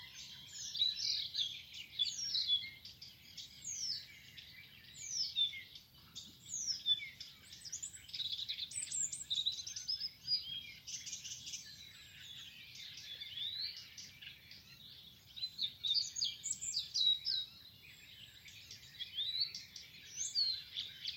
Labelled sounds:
Blyth's Reed Warbler (Acrocephalus dumetorum)
- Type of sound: song